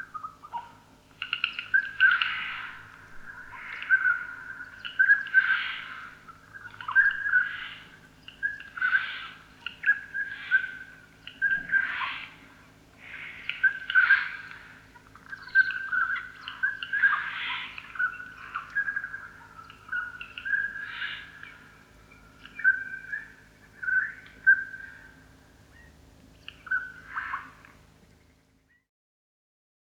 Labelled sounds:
Eurasian Jay (Garrulus glandarius)
- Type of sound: song